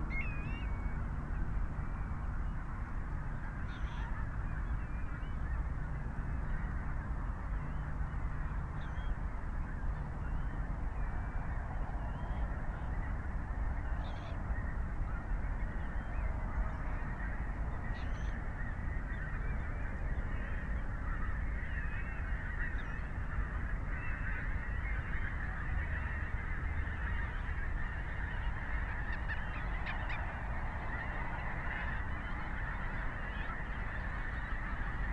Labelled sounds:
Pink-footed Goose (Anser brachyrhynchus)